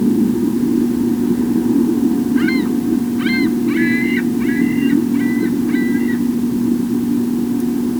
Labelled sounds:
Ring-billed Gull (Larus delawarensis)
- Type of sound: flight call
- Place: Des Mille-îles / Face Au 7100 (near Laval), Laval, Québec, Canada
- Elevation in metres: 20
- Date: 2022-04-12 21:30
- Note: Evening recording in agricultural environment, small cemetery, trees, shrubs and wasteland on the edge of fields. Residential along the road, river 150 m north